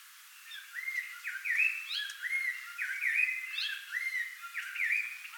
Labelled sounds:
African Hill Babbler (Sylvia abyssinica)
- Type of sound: song
- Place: Dibililo camp, Mafwemiro forest, Mpwapwa, Dodoma Region, Tanzania
- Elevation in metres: 1972
- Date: 2019-06-04 06:32